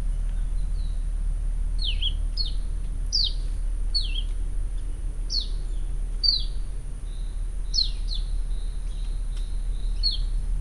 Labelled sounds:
Dot-winged Antwren (Microrhopias quixensis)
- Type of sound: call